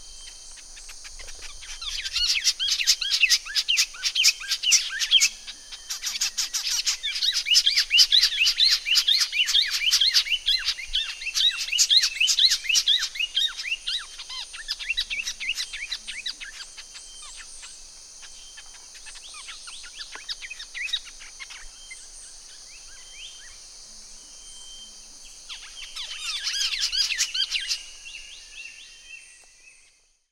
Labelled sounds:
Brown Tit-Babbler (Macronus striaticeps)
- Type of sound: song